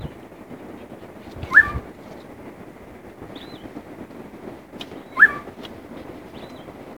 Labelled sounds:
Southern Boubou (Laniarius ferrugineus)
- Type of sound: song
- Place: Addo Elephant National Park, Western District, Eastern Cape, South Africa
- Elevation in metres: 220
- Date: 2014-07-26 07:00